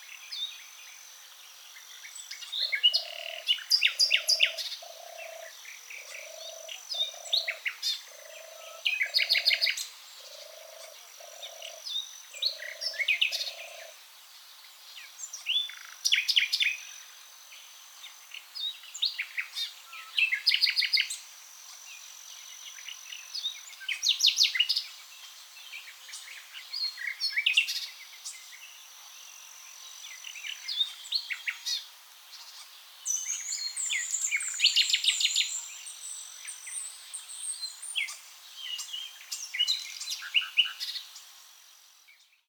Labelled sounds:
Common Nightingale (Luscinia megarhynchos)
- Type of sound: song